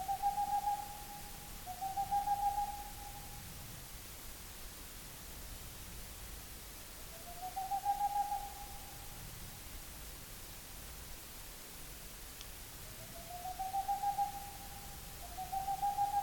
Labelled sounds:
Boreal Owl (Aegolius funereus)
- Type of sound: song